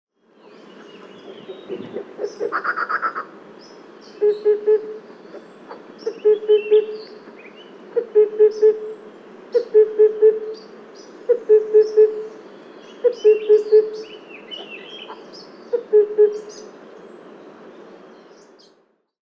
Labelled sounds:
Himalayan Cuckoo (Cuculus saturatus)
- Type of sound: song
- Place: NW of Pangot, Uttarakhand, India
- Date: 2019-04-13 07:00
- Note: Full song including introductory series and chuckle